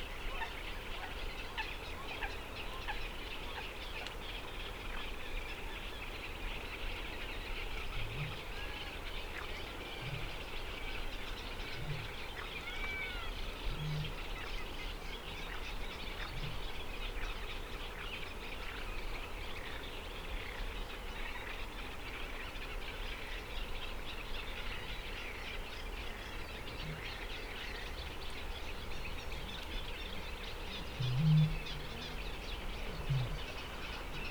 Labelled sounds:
Eurasian Bittern (Botaurus stellaris)
- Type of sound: song